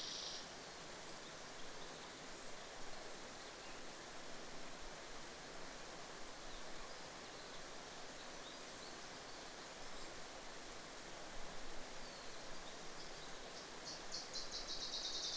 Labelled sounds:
Knysna Warbler (Bradypterus sylvaticus)
- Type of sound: song